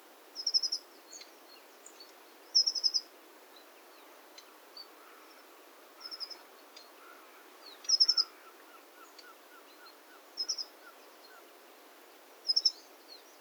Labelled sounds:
Dunnock (Prunella modularis)
- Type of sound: flight call
- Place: Pinneberg (near Helgoland), Schleswig-Holstein, Germany
- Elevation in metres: 0
- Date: 2018-10-06 07:30